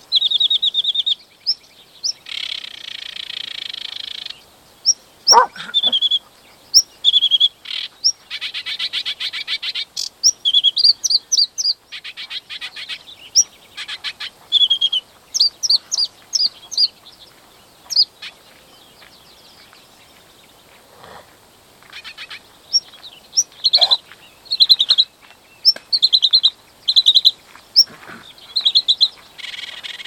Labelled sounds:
Sedge Warbler (Acrocephalus schoenobaenus)
- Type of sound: song